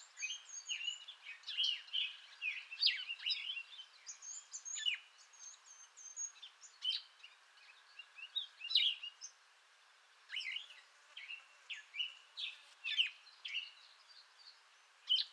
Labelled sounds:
Plumbeous Vireo (Vireo plumbeus)